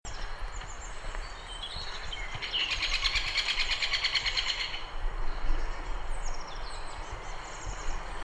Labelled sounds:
Great Spotted Woodpecker (Dendrocopos major)
- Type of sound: alarm call
- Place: Königstuhl Heidelberg, Germany
- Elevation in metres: 500
- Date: 2016-03-21 10:30